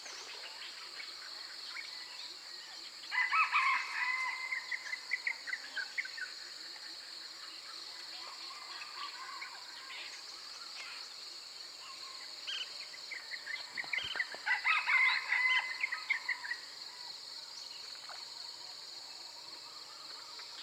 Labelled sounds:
Red Junglefowl (Gallus gallus)
- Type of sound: song
- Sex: male
- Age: adult
- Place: Petchaburi, Kaeng Krachan, Kum Nang Phaya Resort and environment, Thailand
- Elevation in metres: 220
- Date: 2023-02-09 06:37